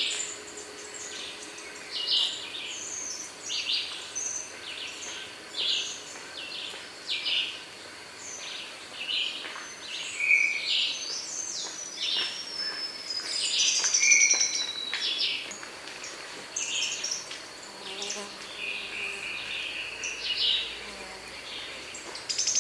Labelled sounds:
Sharp-billed Treehunter (Heliobletus contaminatus)